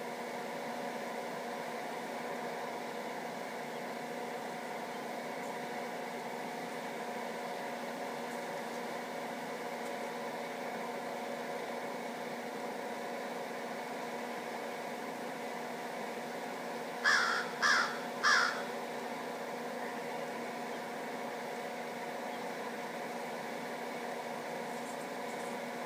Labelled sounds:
American Crow (Corvus brachyrhynchos)
- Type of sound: call